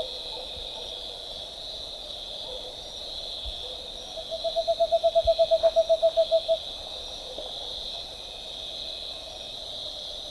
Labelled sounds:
Whiskered Screech Owl (Megascops trichopsis)
- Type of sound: call